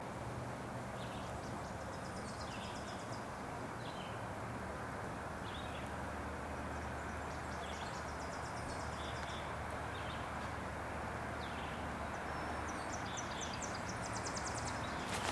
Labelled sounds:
Tennessee Warbler (Leiothlypis peregrina)
- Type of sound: song
- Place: Peterborough, Peterborough County, Ontario, Canada
- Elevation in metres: 220
- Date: 2015-05-14 07:30
- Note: Looking to identify this song... Originally had it as Nashville because it has two parts ending with Trill but now I think it is way too percussive so I am wondering if it is a Tennessee